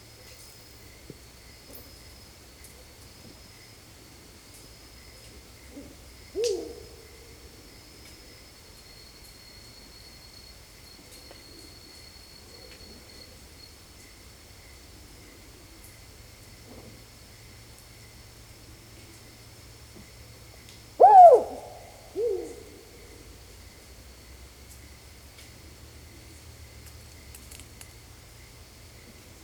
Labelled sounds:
Black-banded Owl (Strix huhula)